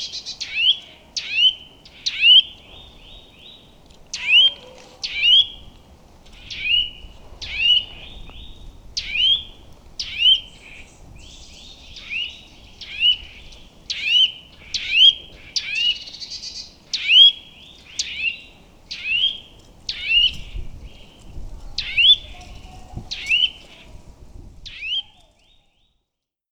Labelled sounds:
Eurasian Nuthatch (Sitta europaea)
- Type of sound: call